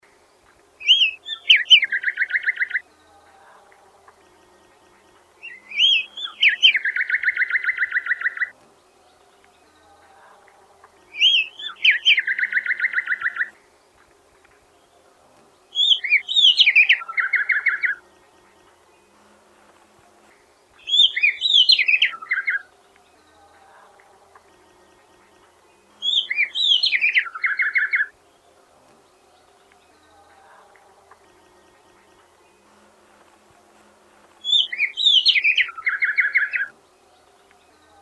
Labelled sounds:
Abyssinian Catbird (Sylvia galinieri)
- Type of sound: song
- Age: adult
- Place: ሰበታ ሀዋስ (near Alem Gena), West Shewa, Oromia, Ethiopia
- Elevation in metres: 2800
- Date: 1992-11-14 08:30